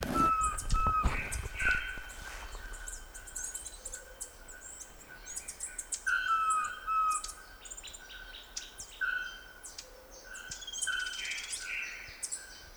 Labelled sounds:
East Brazilian Pygmy Owl (Glaucidium minutissimum)
- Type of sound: call
- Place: Reserva Ecológica de Guapiaçu, Cachoeiras de Macacu, Rio de Janeiro, Brazil
- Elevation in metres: 200
- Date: 2013-08-24 10:45